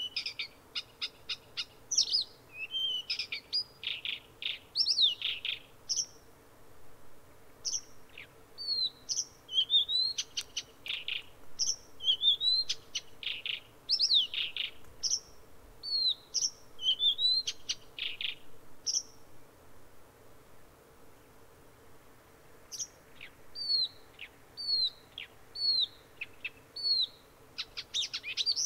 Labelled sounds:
Blyth's Reed Warbler (Acrocephalus dumetorum)